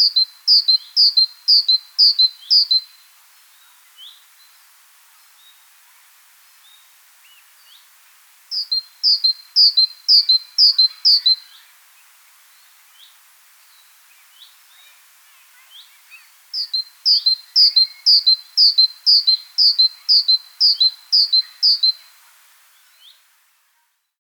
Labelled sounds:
Great Tit (Parus major)
- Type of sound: song